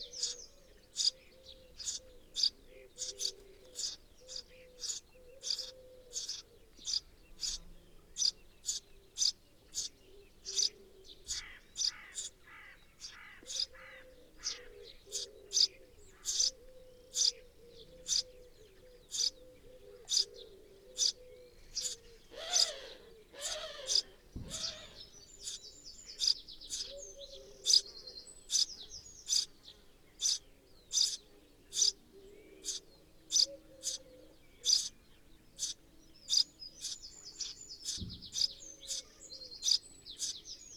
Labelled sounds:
Eurasian Tree Sparrow (Passer montanus)
- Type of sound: call